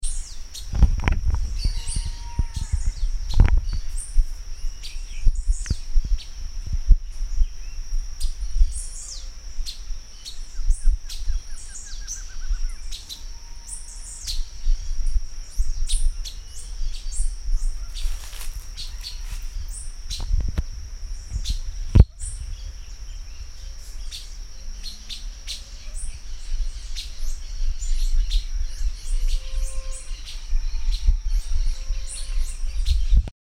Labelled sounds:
Silver-beaked Tanager (Ramphocelus carbo)
- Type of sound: alarm call
- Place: Iporá, State of Goiás, Brazil
- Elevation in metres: 600
- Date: 2013-11-22 06:25